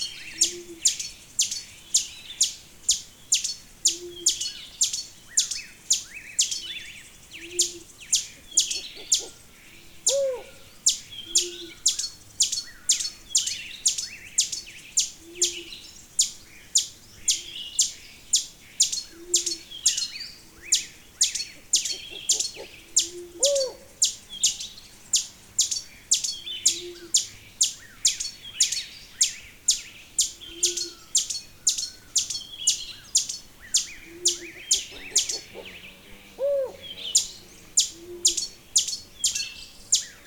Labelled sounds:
Common Bush Tanager (Chlorospingus flavopectus)
- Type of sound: song